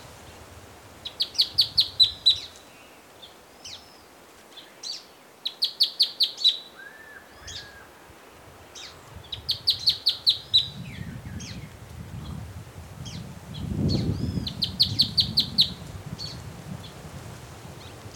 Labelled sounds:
Chaco Earthcreeper (Tarphonomus certhioides)
- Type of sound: call